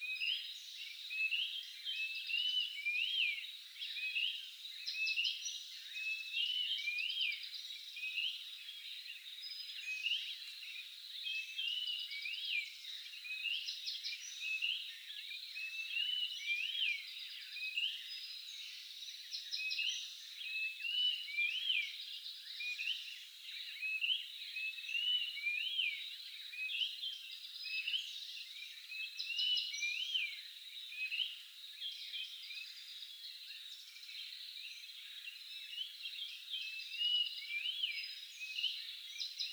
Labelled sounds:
Greater Pewee (Contopus pertinax)
- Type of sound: dawn song